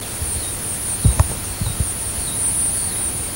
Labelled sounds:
Javan Bush Warbler (Locustella montis)
- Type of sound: song
- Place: Kawah Ijen, Sempol, Bondowoso, Jawa Timur, Indonesia
- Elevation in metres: 2200
- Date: 1990-06-30 08:45